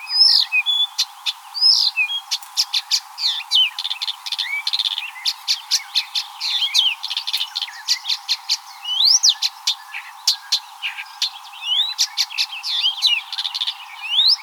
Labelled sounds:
Blyth's Reed Warbler (Acrocephalus dumetorum)
- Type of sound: song